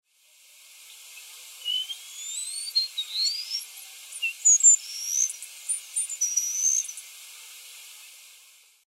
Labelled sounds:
Bronze-brown Cowbird (Molothrus armenti)
- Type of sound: song
- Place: Cano Clarin Viejo (frente a Barranquilla desde Palermo, sobre el rio Magdalena), Parque Nacional Isla de Salamanca, Magdalena, Colombia
- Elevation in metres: 3
- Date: 2001-05-15